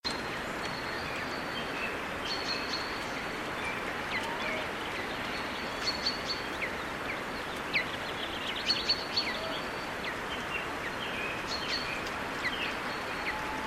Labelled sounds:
Western Osprey (Pandion haliaetus)
- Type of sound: call, song
- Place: Tärnan, Uppland, Sweden
- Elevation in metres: 70
- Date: 2015-04-21 09:00
- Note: Area mainly coniferous forests, with scattered meadows and lakes. A similar call is also heard in XC348480